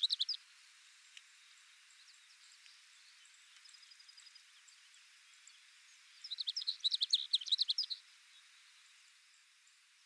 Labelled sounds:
Bell's Sparrow (Artemisiospiza belli)